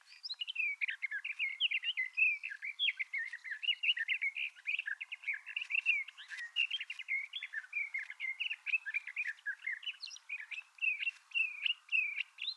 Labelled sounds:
Sage Thrasher (Oreoscoptes montanus)
- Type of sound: song